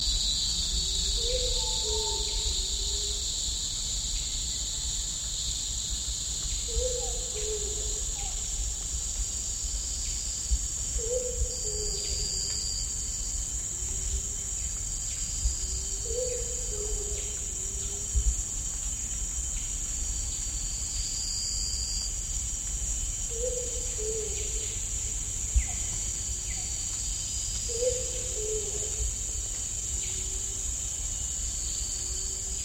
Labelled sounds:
Bornean Ground Cuckoo (Carpococcyx radiceus)
- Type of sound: song
- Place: Sungai Wain Protection Forest, East Kalimantan, Borneo, Indonesia
- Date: 2001-12-18
- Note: Previously published on AVoCet as AV4917. Certainty: 100%. ID determined by: not specifically indicated; recordist normally sees birds recorded and indicates if any question. GPS: xeno-canto. Habitat: in primary forest